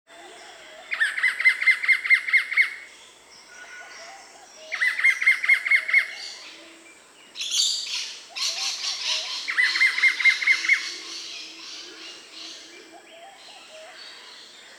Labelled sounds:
Buff-breasted Paradise Kingfisher (Tanysiptera sylvia)
- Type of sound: call
- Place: Kingfisher Park Julatten, Atherton Tableland Qld, Australia
- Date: 2011-12-24 06:25